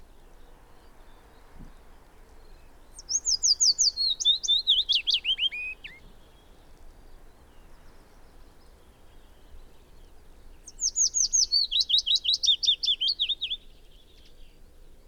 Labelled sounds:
Willow Warbler (Phylloscopus trochilus)
- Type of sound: song